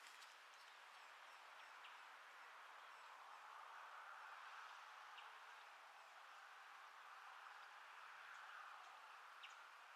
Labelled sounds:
Hepatic Tanager (Piranga hepatica)
- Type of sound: call
- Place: San Antonio de Oriente, Departamento de Francisco Morazán, Honduras
- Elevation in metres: 1100
- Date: 2016-12-28 13:00
- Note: Recording filtered. Lower pine-oak zone along old road